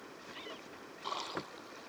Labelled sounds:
Sabine's Gull (Xema sabini)
- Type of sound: call
- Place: Talus continental, 100 miles offshore, France
- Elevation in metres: -120
- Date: 2023-08-17 12:00
- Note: Isolated call from bird resting at sea